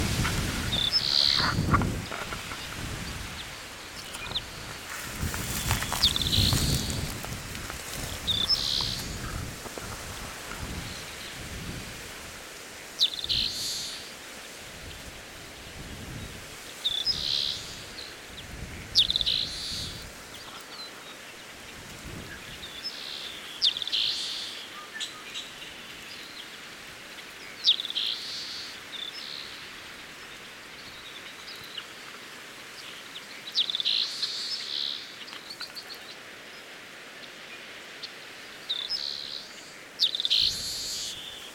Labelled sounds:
Seaside Sparrow (Ammospiza maritima)
- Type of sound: alarm call, song
- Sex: male
- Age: adult
- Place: Little Egg Harbor Township (near Galloway), Ocean County, New Jersey, United States
- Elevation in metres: 1
- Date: 2021-06-16 07:00
- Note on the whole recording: Spartina alterniflora marsh